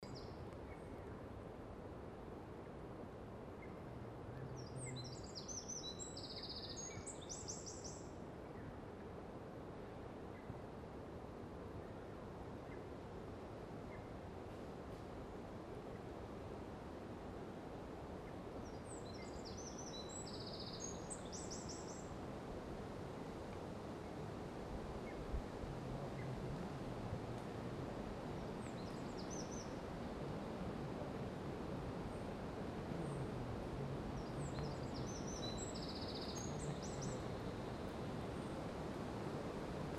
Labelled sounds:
Eurasian Wren (Troglodytes troglodytes)
- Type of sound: song
- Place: Kruzhyky, Sambirs'kyi district, Lviv Oblast, Ukraine
- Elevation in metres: 320
- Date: 2018-07-10 15:30